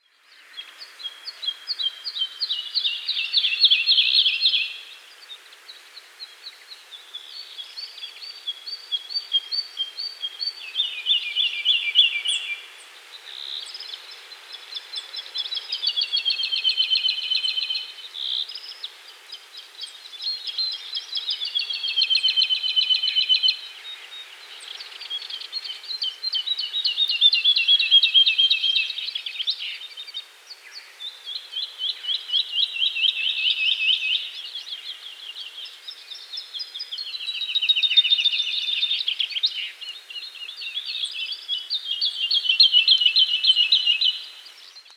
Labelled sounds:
Woodlark (Lullula arborea)
- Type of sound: song
- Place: Serranía de Ronda (near Parauta), Málaga, Andalucía, Spain
- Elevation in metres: 1300
- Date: 2016-03-25 08:30